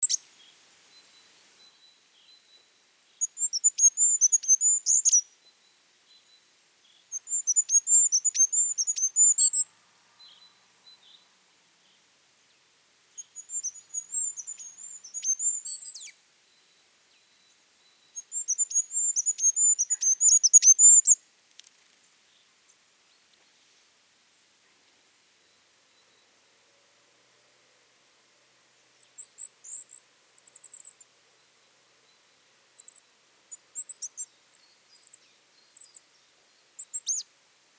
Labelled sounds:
Goldcrest (Regulus regulus)
- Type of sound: song, subsong
- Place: Enemærket, Ravnsø, Skanderborg Municipality, Central Denmark Region, Denmark
- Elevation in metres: 20
- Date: 2002-03-27 08:30